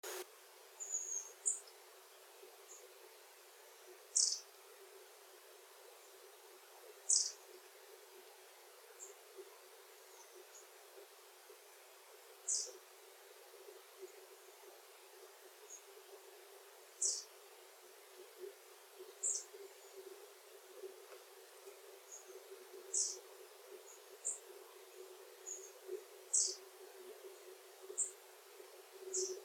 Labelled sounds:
Long-tailed Tit (Aegithalos caudatus)
- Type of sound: alarm call, call, song
- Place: Augsburg, Siebenbrunn-Süd north, Germany
- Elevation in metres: 500
- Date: 2017-10-15 11:00